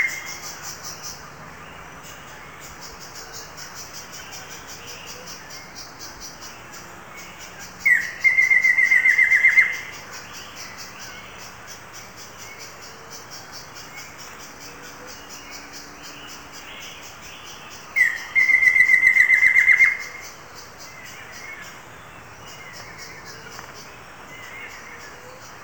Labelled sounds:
Mayan Antthrush (Formicarius moniliger)
- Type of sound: song